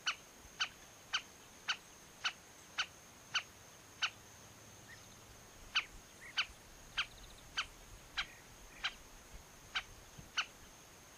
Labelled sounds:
Collared Pratincole (Glareola pratincola)
- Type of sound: alarm call